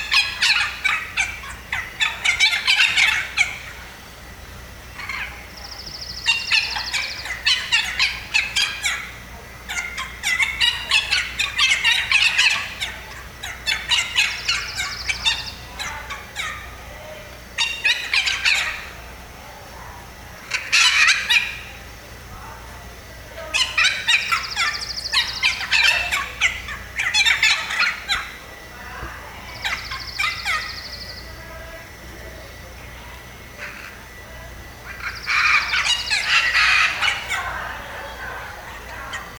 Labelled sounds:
Chestnut-fronted Macaw (Ara severus)
- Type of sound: call